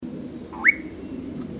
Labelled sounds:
Whiskered Wren (Pheugopedius mystacalis)
- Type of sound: call
- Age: adult
- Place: Susa, Cundinamarca, Colombia
- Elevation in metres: 3100
- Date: 2022-09-29 10:00